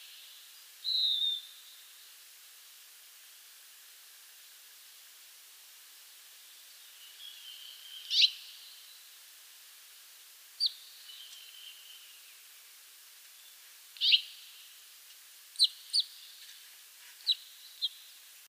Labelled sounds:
House Finch (Haemorhous mexicanus)